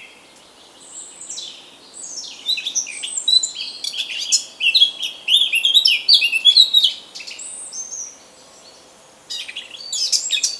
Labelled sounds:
Eurasian Blackcap (Sylvia atricapilla)
- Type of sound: song